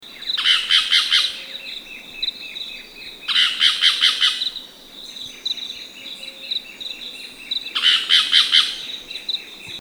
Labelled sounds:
Pernambuco Foliage-gleaner (Automolus lammi)
- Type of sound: song
- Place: Santa Rita, Santa Rita, Paraiba, Brazil
- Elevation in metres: 70
- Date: 2016-04-02 06:00